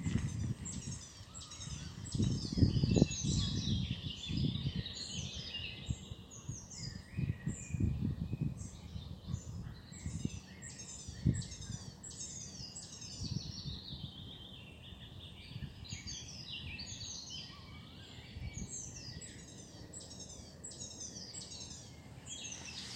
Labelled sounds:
Great Tit (Parus major)
- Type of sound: song